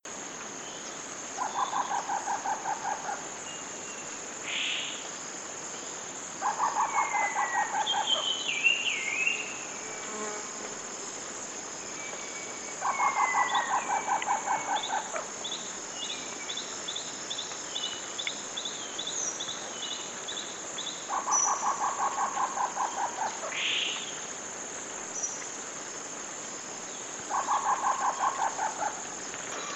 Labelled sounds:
Choco Trogon (Trogon comptus)
- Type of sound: call
- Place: La Union Road, 6.5 km NW of Alto Tambo, Esmeraldas, Ecuador
- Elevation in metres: 650
- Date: 2012-09-06 09:30
- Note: A female was sitting about halfway up in mature forest and the sound likely came from her